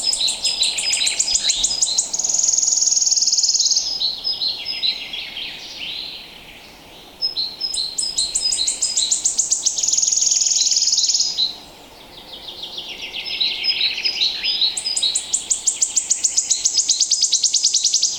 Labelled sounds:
Wood Warbler (Phylloscopus sibilatrix)
- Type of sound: song